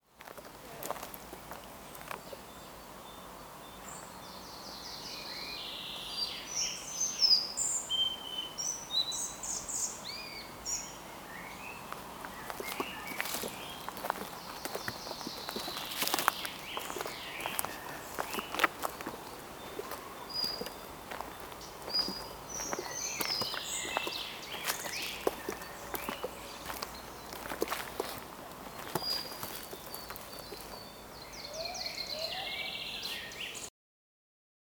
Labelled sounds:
Collared Flycatcher (Ficedula albicollis)
- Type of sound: song
- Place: Hrad Špilberk (near Brno), Brno-City District, South Moravian Region, Czech Republic
- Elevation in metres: 260
- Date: 2015-05-17 10:30